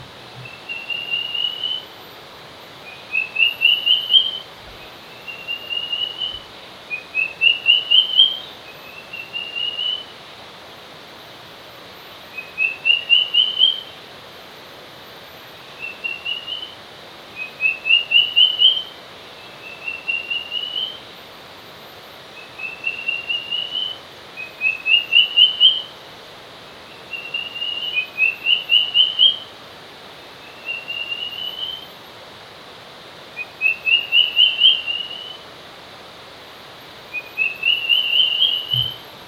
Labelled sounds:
Square-tailed Drongo-Cuckoo (Surniculus lugubris)
- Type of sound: call
- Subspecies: brachyurus
- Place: Kledang Saiong Forest Eco Park (near Ipoh), Perak, Malaysia
- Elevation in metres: 110
- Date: 2022-04-15 09:00